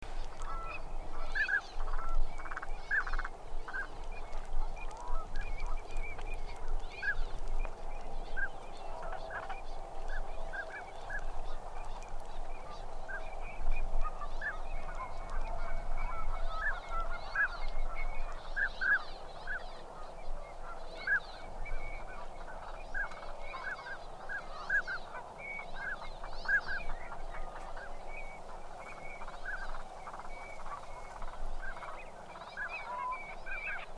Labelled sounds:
Northern Pintail (Anas acuta)
- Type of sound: call, song
- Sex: female, male
- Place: Prime Hook, DE, United States
- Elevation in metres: 0
- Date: 2012-02-16 09:12